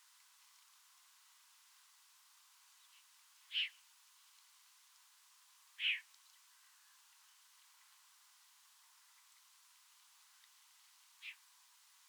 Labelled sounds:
Short-eared Owl (Asio flammeus)